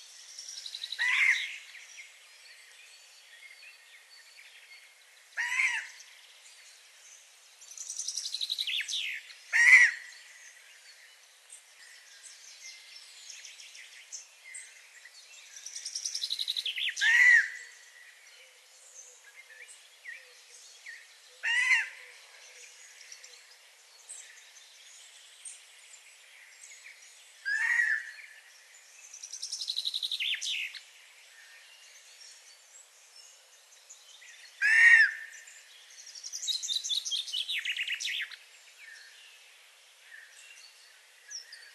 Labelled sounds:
Greater Spotted Eagle (Clanga clanga)
- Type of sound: call